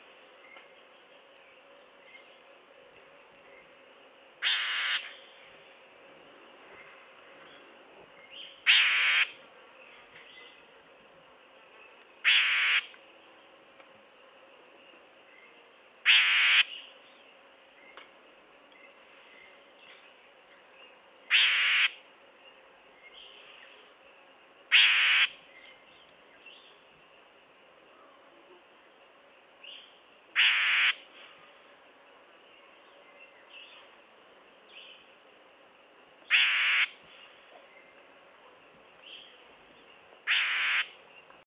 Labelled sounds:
Souza's Shrike (Lanius souzae)
- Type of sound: call